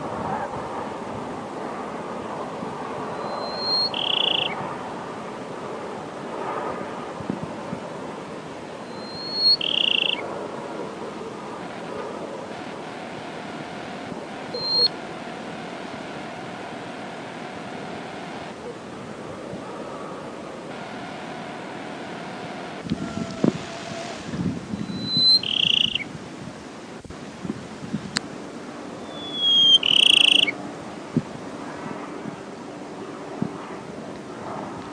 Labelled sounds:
African Rock Pipit (Anthus crenatus)
- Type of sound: song